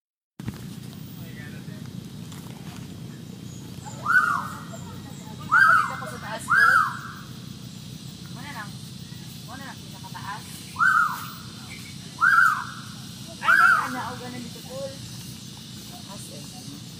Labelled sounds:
Asian Koel (Eudynamys scolopaceus)
- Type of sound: call
- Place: Dinagat Island, Philippines
- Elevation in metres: 5
- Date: 2018-05-27 08:30